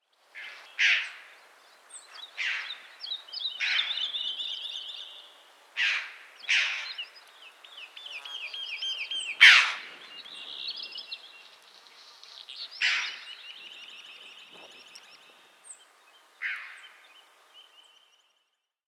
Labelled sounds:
Red-billed Chough (Pyrrhocorax pyrrhocorax)
- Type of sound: flight call
- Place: Serranía de Ronda (near Parauta), Málaga, Andalucía, Spain
- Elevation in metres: 1300
- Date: 2016-03-25 08:30